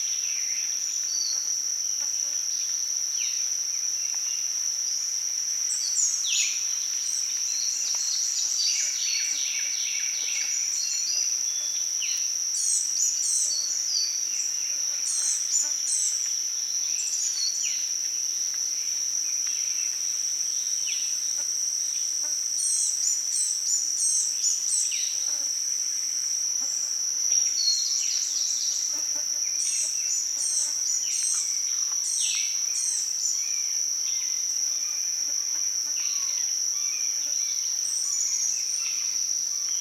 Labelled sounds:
Blue-grey Gnatcatcher (Polioptila caerulea)